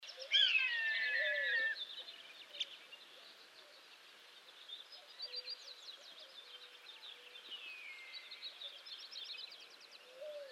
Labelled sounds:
Red-tailed Hawk (Buteo jamaicensis)
- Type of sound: call
- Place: San Simon Cienega, Cochise County, Arizona, United States
- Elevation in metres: 1100
- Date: 2015-05-23 08:15